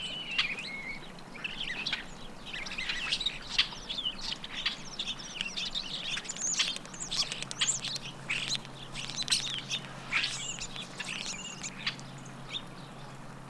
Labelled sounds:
Brewer's Blackbird (Euphagus cyanocephalus)